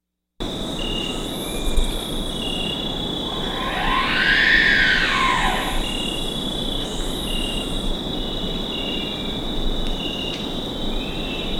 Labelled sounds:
Wattled Guan (Aburria aburri)
- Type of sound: song
- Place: PNN Picachos, San vicente del Caguán, Caquetá, Colombia
- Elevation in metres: 1300
- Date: 1997-11-01